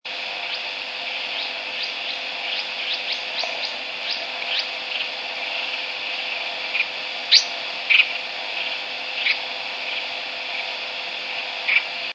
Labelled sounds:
Pale Baywing (Agelaioides fringillarius)
- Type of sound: call
- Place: Fazenda Nova, Brejo da Madre de Deus, Pernambuco, Brazil
- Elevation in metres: 627
- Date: 2003-05-17 06:00
- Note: Open caatinga